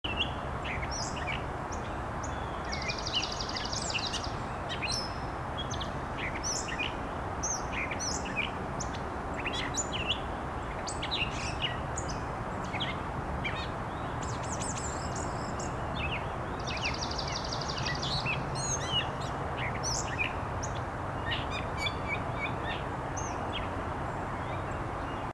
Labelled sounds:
Grey Catbird (Dumetella carolinensis)
- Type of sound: song
- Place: Wildcat Falls Conservation Area, Merrimack, New Hampshire, United States
- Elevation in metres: 60
- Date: 2018-05-03 17:30
- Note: Two individuals in a swampy area. One was later seen carrying nesting material